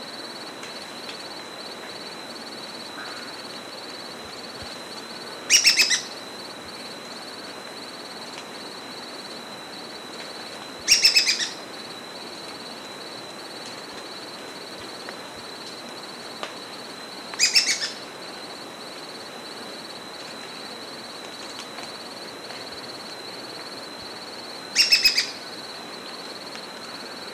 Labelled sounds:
White-throated Spadebill (Platyrinchus mystaceus)
- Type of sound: call